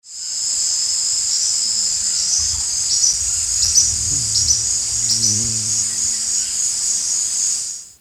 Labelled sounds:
Spotted Tody-Flycatcher (Todirostrum maculatum)
- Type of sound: call
- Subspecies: signatum
- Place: Orellana: river island at Añangu, Ecuador
- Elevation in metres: 220
- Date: 1994-12-29 17:00